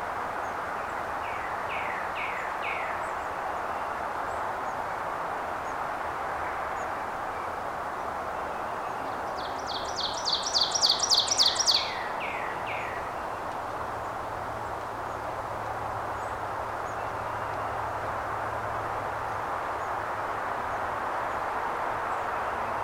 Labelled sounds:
Ovenbird (Seiurus aurocapilla)
- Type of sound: song